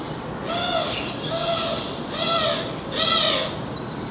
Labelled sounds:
Eurasian Collared Dove (Streptopelia decaocto)
- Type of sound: flight call
- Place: Urbanização Mato Santo Espírito, Tavira, Faro, Portugal
- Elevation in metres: 30
- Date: 2021-02-27 07:43